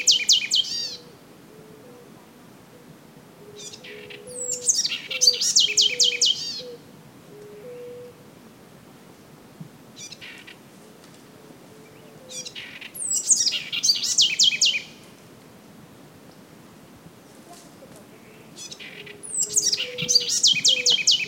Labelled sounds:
House Wren (Troglodytes aedon)
- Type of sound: song